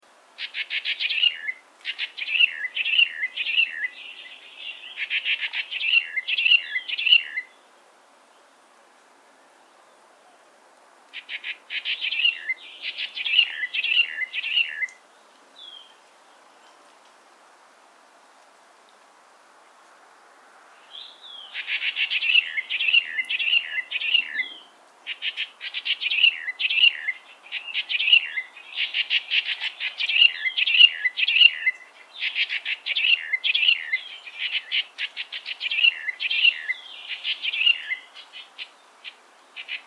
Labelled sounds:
Cape Batis (Batis capensis)
- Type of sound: song
- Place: Kirstenbosch, Cape Town, South Africa
- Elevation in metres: 140
- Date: 2018-12-14 10:15